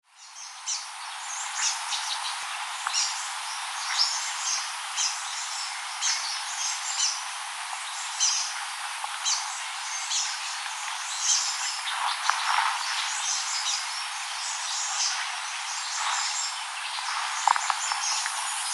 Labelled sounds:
Northern Double-collared Sunbird (Cinnyris reichenowi)
- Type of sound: call, song
- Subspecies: reichenowi
- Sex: male
- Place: Gwassi Hills, Kenya
- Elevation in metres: 2150
- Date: 2015-10-29 10:00